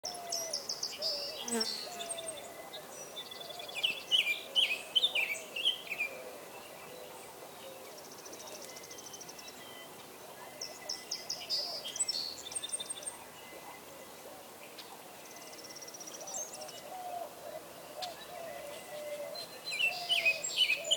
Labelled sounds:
Summer Tanager (Piranga rubra)
- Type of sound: song
- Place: Cibola, La Paz, Arizona, United States
- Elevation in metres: 70
- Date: 2013-05-27 7:13
- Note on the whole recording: Recorded with Edutige EIM-001 i-Microphone Voice Recorder attached to iphone 4s and unmodified Habitat type: mix of large cottonwood, tamarisk and mesquite Bird was a 1st year male still molting into full adult plumage